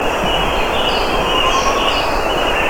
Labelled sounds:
Grey-naped Antpitta (Grallaria griseonucha)
- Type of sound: song
- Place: Pico Humboldt trail, Merida, Venezuela
- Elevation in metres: 2000
- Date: 1997-04-19 09:30
- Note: ID certainty 90%. (Archiv. tape 59 side A track 34 seq. B)